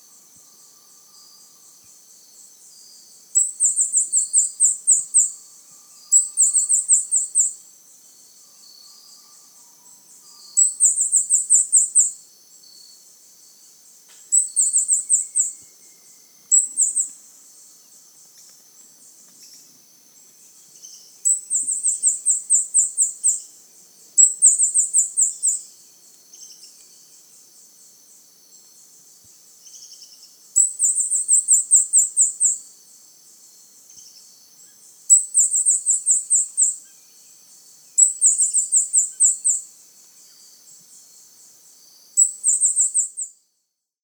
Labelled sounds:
White-chinned Sapphire (Chlorestes cyanus)
- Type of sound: song